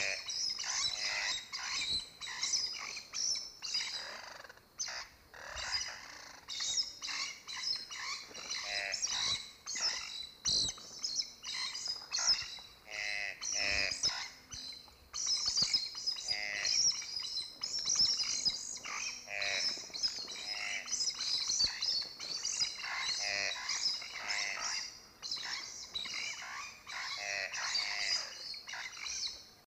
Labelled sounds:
Chestnut-eared Aracari (Pteroglossus castanotis)
- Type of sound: alarm call